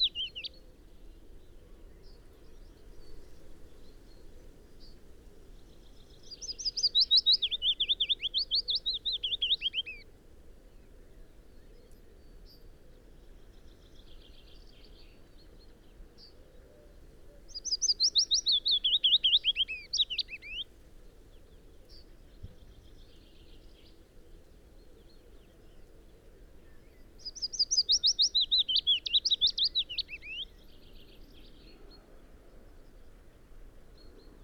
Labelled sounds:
Willow Warbler (Phylloscopus trochilus)
- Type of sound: song